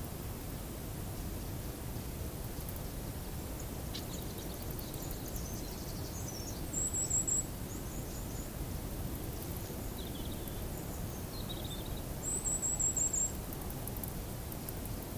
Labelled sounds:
Eurasian Reed Warbler (Acrocephalus scirpaceus)
- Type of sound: call